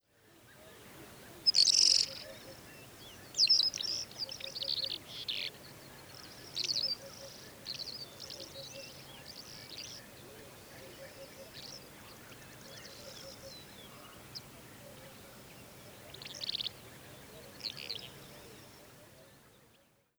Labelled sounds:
Calandra Lark (Melanocorypha calandra)
- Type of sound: call
- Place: Tierra de Alba (near Losilla), Zamora, Castile and León, Spain
- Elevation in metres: 750
- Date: 2023-04-21 8:10